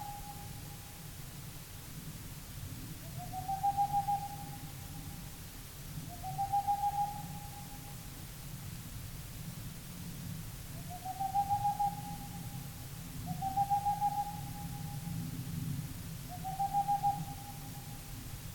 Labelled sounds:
Boreal Owl (Aegolius funereus)
- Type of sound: song